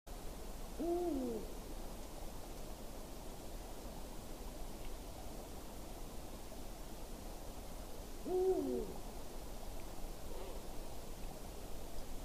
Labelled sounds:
Eurasian Eagle-Owl (Bubo bubo)
- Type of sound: ? call, song
- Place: Spain
- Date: 2016-11-13